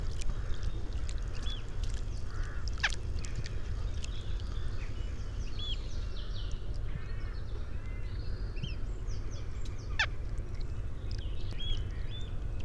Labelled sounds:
Black-tailed Godwit (Limosa limosa)
- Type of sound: call
- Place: Ireland (near Cobh), Cork, County Cork, Ireland
- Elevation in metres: 30
- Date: 2021-02-01 9:00
- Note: Faint Jackdaw-like calls (at 0:02 and 0:09) from a single bird that was feeding in a flock of approximately 20 birds along a muddy shoreline